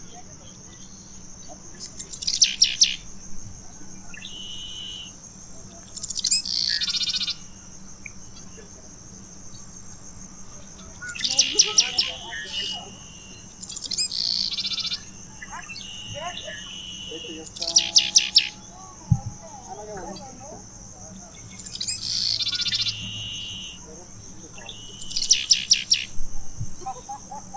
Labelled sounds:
Grass Wren (Cistothorus platensis)
- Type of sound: song
- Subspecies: elegans
- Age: adult
- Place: Comitán, Comitán, Chiapas, Mexico
- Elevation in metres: 1600
- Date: 2022-04-12 09:00